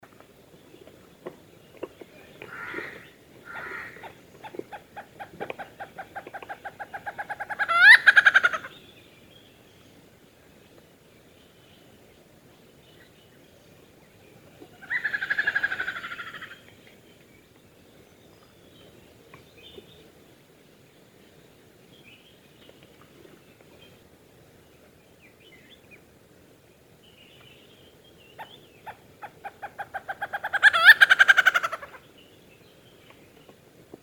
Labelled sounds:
Malabar Grey Hornbill (Ocyceros griseus)
- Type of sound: call, song
- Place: Betki-Khandola, North Goa, Goa, India
- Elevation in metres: 50
- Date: 2014-08-30 11:30